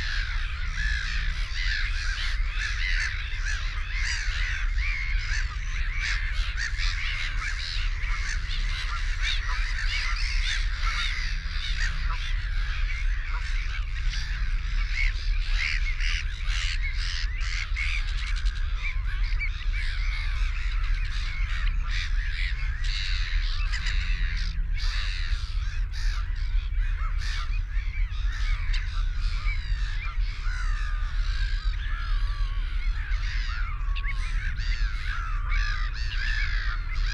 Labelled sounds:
Black-headed Gull (Chroicocephalus ridibundus)